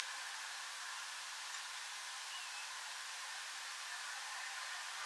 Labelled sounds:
Grey Plover (Pluvialis squatarola)
- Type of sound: nocturnal flight call
- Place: Martinengo, Provincia di Bergamo, Lombardia, Italy
- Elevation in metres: 150
- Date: 2022-10-04 03:30